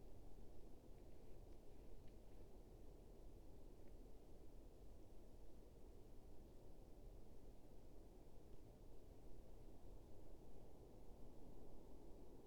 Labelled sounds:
Great Grey Owl (Strix nebulosa)
- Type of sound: song